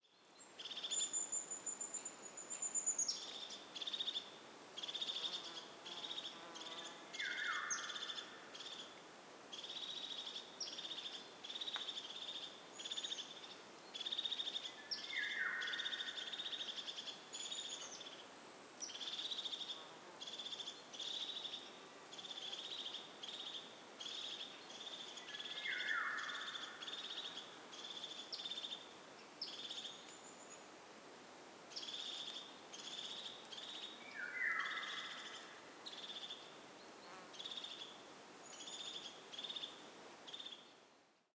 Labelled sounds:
European Crested Tit (Lophophanes cristatus)
- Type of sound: call
- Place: Białowieża Forest (near Stare Masiewo), Hajnówka County, Podlaskie Voivodeship, Poland
- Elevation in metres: 170
- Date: 2021-07-24 13:15